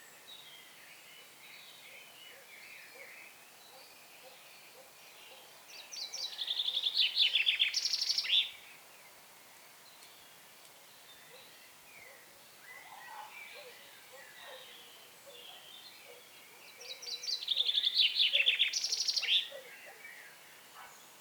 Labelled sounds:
Common Chaffinch (Fringilla coelebs)
- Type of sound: song